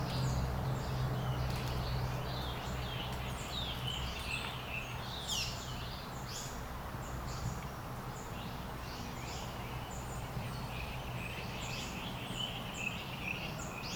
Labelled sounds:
Cape Batis (Batis capensis)
- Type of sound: call
- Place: Grootboom forest, Stormsrivier, Eastern Cape, South Africa
- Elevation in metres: 260
- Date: 2018-04-19 08:30